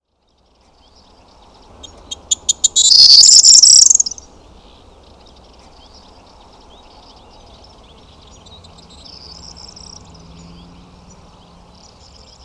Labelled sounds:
Corn Bunting (Emberiza calandra)
- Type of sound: song
- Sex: male
- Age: adult
- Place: Paludi, Province of Cosenza, Calabria, Italy
- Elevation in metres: 340
- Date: 2022-04-25 17:51